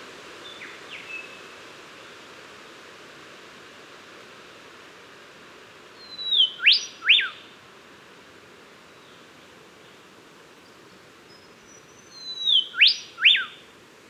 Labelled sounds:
Olive Whistler (Pachycephala olivacea)
- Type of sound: song